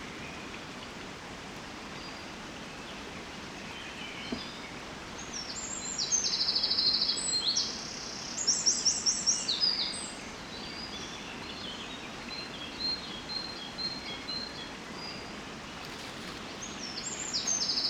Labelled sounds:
Eurasian Wren (Troglodytes troglodytes)
- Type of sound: song